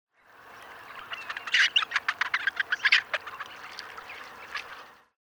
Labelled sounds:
Green-winged Teal (Anas carolinensis)
- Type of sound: call
- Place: Viera Wetlands, Florida, United States
- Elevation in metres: 10
- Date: 2013-11-28 08:52
- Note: hundreds present with a few Blue-winged Teal and a couple Mottled Ducks